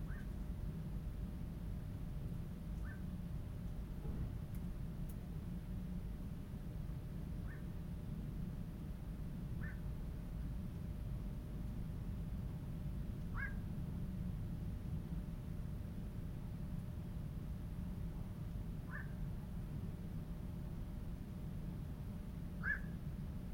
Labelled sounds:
Black-crowned Night Heron (Nycticorax nycticorax)
- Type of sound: nocturnal flight call